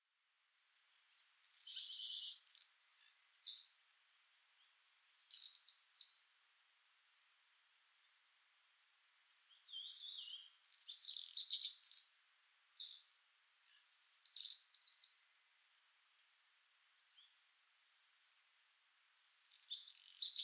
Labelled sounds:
White-gorgeted Flycatcher (Anthipes monileger)
- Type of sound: song
- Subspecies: leucops
- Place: Phou Sam Soum, Xiangkhouang, Laos
- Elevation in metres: 2300
- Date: 2023-04-24 09:00
- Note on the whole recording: Same as XC798384